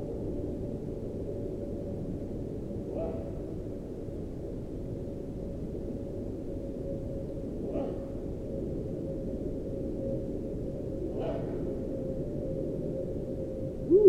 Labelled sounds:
Ural Owl (Strix uralensis)